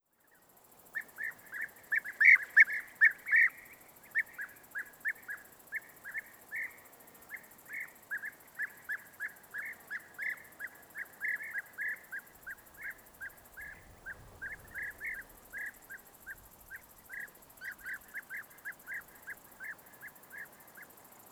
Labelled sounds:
European Bee-eater (Merops apiaster)
- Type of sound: call, flight call
- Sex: female, male
- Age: adult
- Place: Tierra de Alba (near Navianos de Alba), Zamora, Castilla y León, Spain
- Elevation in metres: 750
- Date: 2023-07-06 19:15
- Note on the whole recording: Pair visiting the nest with food (hearded nestlings inside)